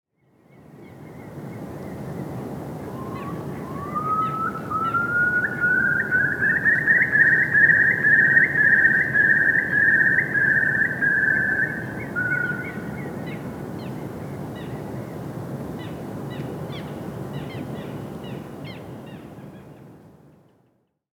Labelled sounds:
Eurasian Curlew (Numenius arquata)
- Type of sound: song
- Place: Storsjödeltat, Ljungdalen Jämtland, Sweden
- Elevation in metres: 550
- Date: 2022-06-02 18:30